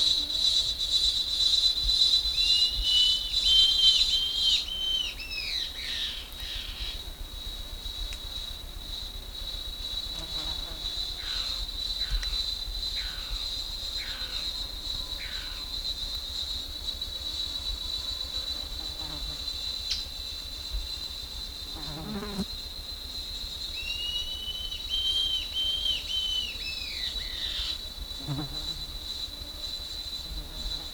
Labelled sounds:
Hairy-crested Antbird (Rhegmatorhina melanosticta)
- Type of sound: song